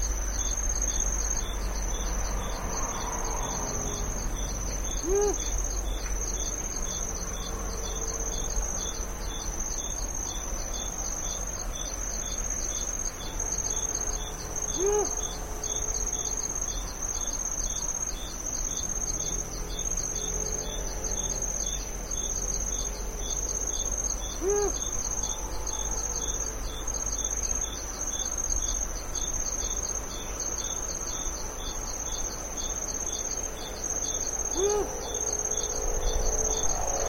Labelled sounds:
Stygian Owl (Asio stygius)
- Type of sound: call